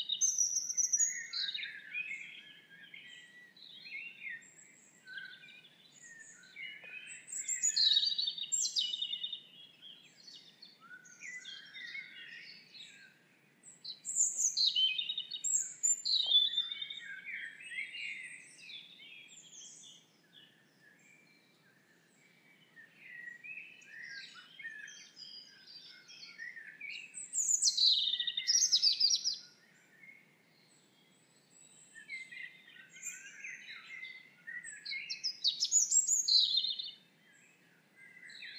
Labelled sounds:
European Robin (Erithacus rubecula)
- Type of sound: song